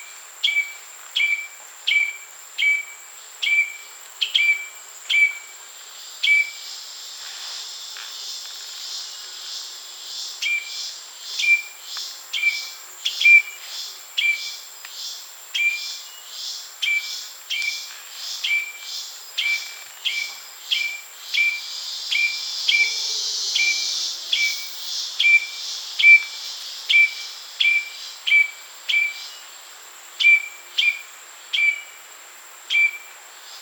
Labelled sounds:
Stripe-throated Wren (Cantorchilus leucopogon)
- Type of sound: call